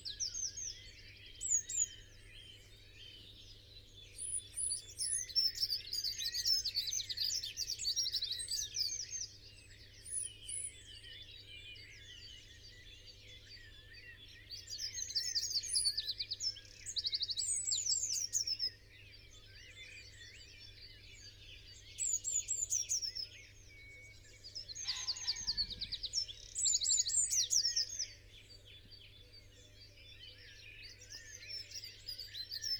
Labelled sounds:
Eurasian Blue Tit (Cyanistes caeruleus)
- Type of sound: song